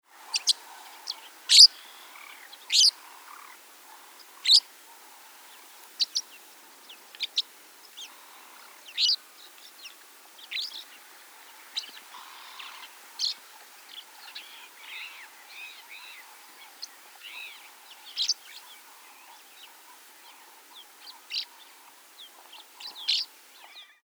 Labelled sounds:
Black-cheeked Lovebird (Agapornis nigrigenis)
- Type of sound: flight call
- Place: Nanzhila plains, Kafue National Park, Southern Province, Zambia
- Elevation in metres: 1000
- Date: 2020-07-10